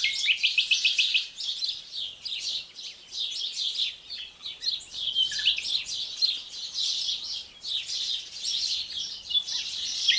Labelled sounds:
House Sparrow (Passer domesticus)